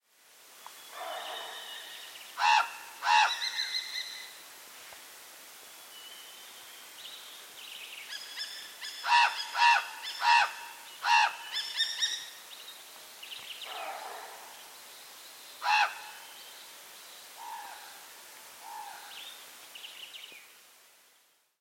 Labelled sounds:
White-necked Raven (Corvus albicollis)
- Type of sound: call
- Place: Kowie River valley, Bathurst District, Eastern Cape, South Africa
- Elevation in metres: 110
- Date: 2020-08-08 09:31
- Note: White-necked Raven perched on a rocky outcrop, being dive-bombed by Rock Kestrel